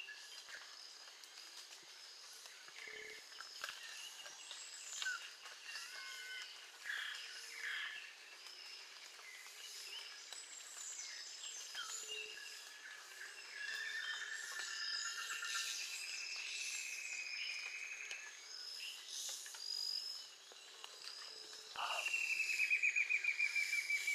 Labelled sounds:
Straight-billed Woodcreeper (Dendroplex picus)